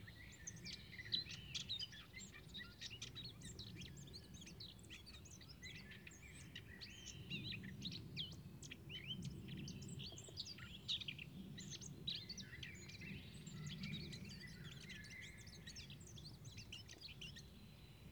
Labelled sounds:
Eurasian Blackcap (Sylvia atricapilla)